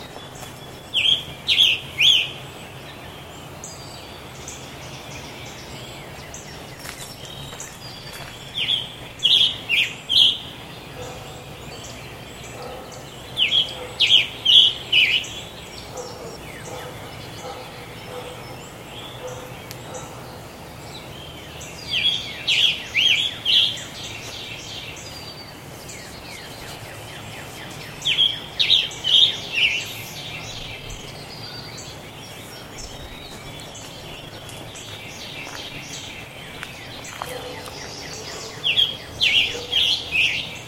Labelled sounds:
Scarlet Tanager (Piranga olivacea)
- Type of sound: song
- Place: Knoxville, Tennessee, United States
- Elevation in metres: 300
- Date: 2014-05-04 08:00